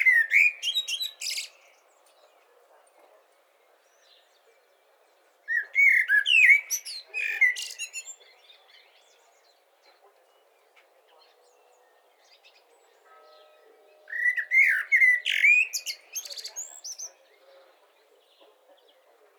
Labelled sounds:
Common Blackbird (Turdus merula)
- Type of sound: song